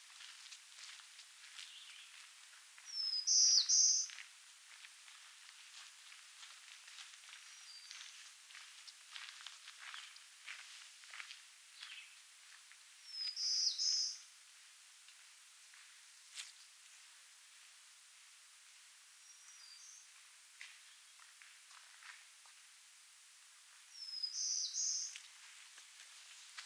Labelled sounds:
Black-throated Blue Warbler (Setophaga caerulescens)
- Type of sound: song
- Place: Unorganized South Nipissing District (near Sproule Township), Nipissing District, Ontario, Canada
- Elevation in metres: 440
- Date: 2023-05-27 09:30